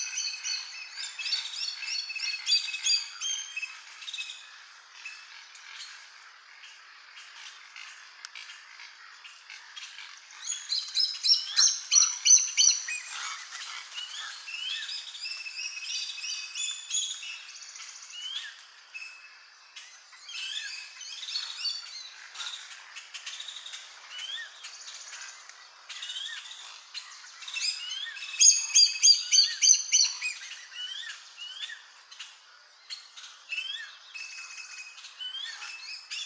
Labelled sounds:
Common Black Hawk (Buteogallus anthracinus)
- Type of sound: song